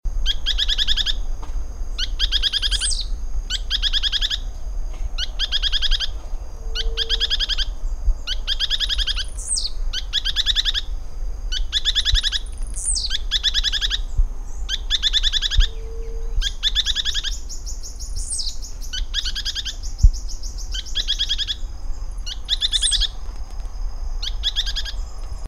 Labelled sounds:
Spix's Spinetail (Synallaxis spixi)
- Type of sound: song
- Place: Caratinga, Caratinga, Minas Gerais, Brazil
- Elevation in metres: 600
- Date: 2016-02-12 10:00